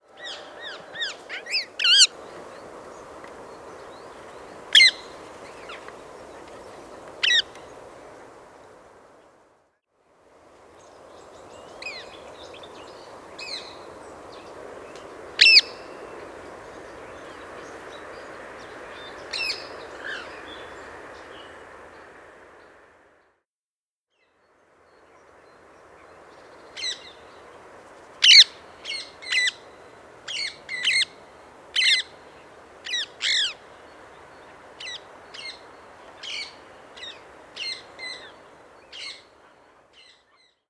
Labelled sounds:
Rose-ringed Parakeet (Psittacula krameri)
- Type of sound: call
- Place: Laghetto del Frassino, Verona, Veneto, Italy
- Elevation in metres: 100
- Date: 2012-03-10